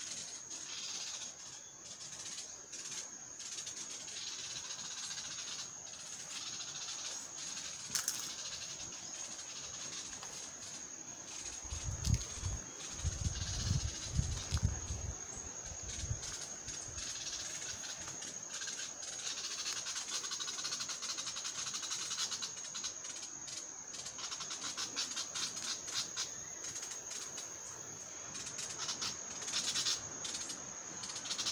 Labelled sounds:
Bay Wren (Cantorchilus nigricapillus)
- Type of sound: call